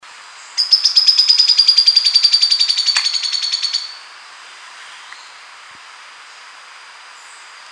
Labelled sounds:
Buff-fronted Foliage-gleaner (Dendroma rufa)
- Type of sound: song
- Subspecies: riveti
- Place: Tandayapa Bird Lodge, Tandayapa Valley, Pichincha, Ecuador
- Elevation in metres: 1900
- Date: 2005-12-10 09:00